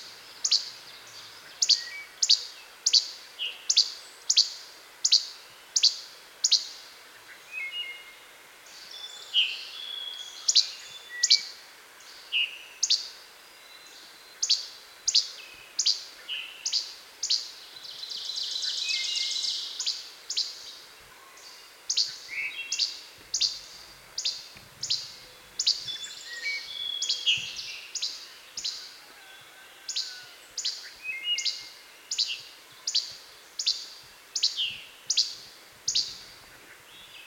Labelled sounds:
Least Flycatcher (Empidonax minimus)
- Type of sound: song